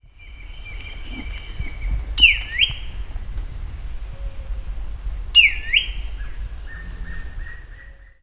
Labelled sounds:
Varzea Schiffornis (Schiffornis major)
- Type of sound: call
- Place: Anavilhanas NP, Novo Airão, Amazonas, Brazil
- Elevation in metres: 10
- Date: 2019-04-02 10:49